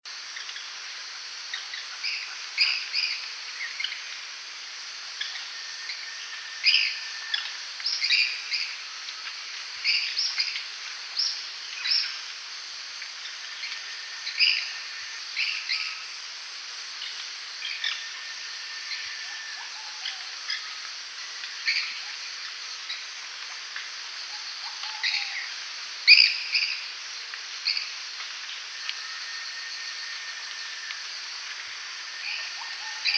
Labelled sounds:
Black-capped Parakeet (Pyrrhura rupicola)
- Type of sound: call
- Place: Parque Estadual Chandless, Santa Rosa do Purus, Acre, Brazil
- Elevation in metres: 220
- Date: 2008-08-03 13:50